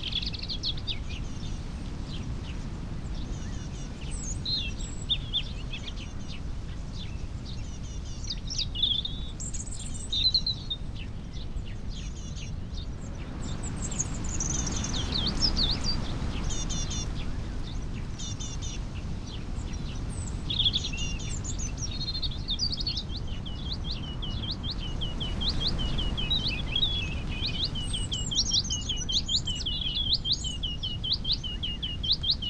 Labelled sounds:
Great Tit (Parus major)
- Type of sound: call